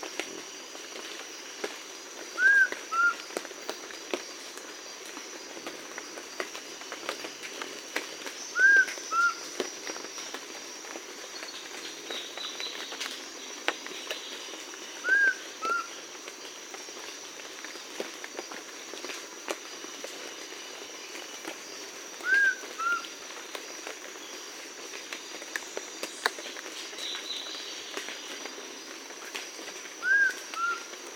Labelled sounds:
Large-headed Flatbill (Ramphotrigon megacephalum)
- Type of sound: song